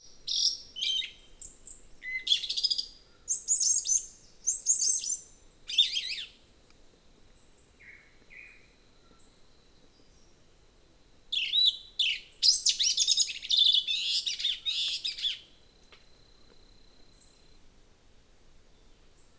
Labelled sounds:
Yellow-legged Thrush (Turdus flavipes)
- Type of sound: song
- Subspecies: flavipes
- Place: Poções/Bahia, Brazil
- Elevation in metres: 1100
- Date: 2022-10-09 09:08